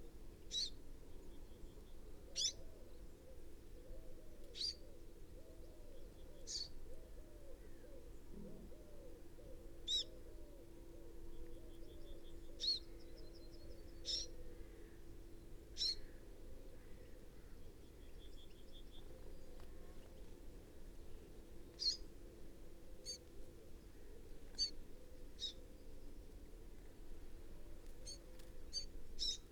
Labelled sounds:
Common Chiffchaff (Phylloscopus collybita)
- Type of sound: call